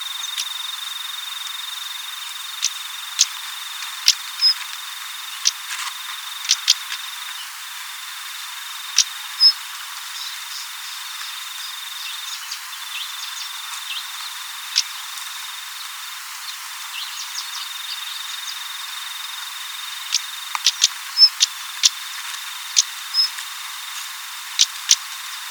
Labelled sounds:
African Stonechat (Saxicola torquatus)
- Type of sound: call
- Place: Banda-cottage, forest edge, agricultur landscape, Mafwemiro forest, Mpwapwa, Dodoma Region, Tanzania
- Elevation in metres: 1864
- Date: 2019-06-17 08:19